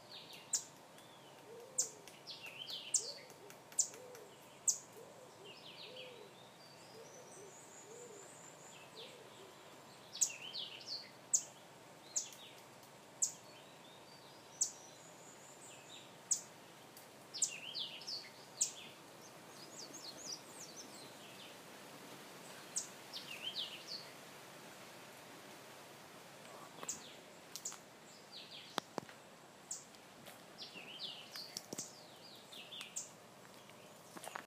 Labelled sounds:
American Redstart (Setophaga ruticilla)
- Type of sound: call